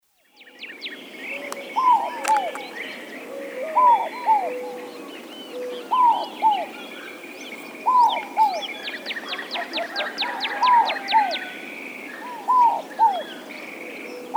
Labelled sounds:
Inca Dove (Columbina inca)
- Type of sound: call, song
- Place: Edinburg, Hidalgo, Texas, United States
- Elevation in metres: 20
- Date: 2017-04-28 07:30